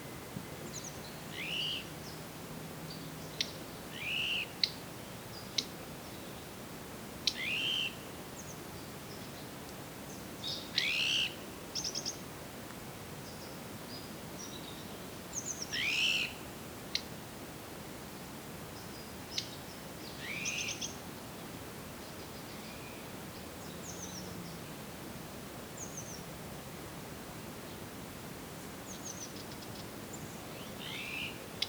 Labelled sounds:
Common Redstart (Phoenicurus phoenicurus)
- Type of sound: call